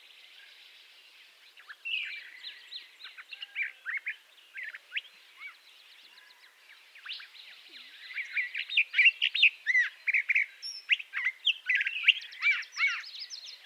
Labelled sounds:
Curve-billed Thrasher (Toxostoma curvirostre)